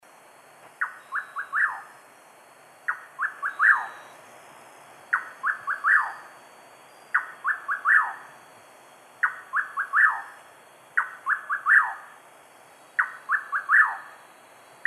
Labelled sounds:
Rufous Nightjar (Antrostomus rufus)
- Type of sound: song
- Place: Estação Ecológica de Murici, Murici, Alagoas, Brazil
- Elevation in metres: 600
- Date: 2017-11-02 19:15
- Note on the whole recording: DCB 741-7